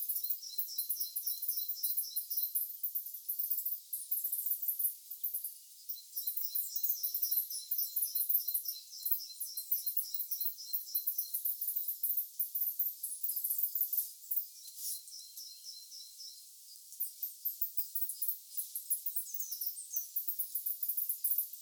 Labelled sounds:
Mediterranean Flycatcher (Muscicapa tyrrhenica)
- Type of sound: song